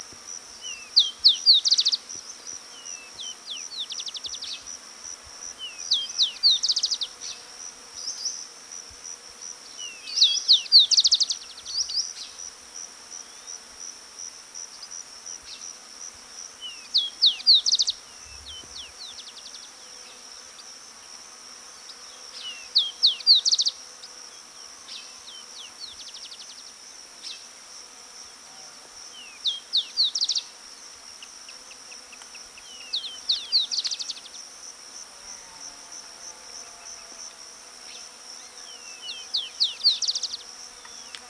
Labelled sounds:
Rufous-collared Sparrow (Zonotrichia capensis)
- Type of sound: song
- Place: Canaã dos Carajás, State of Pará, Brazil
- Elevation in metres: 700
- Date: 2022-03-21 09:30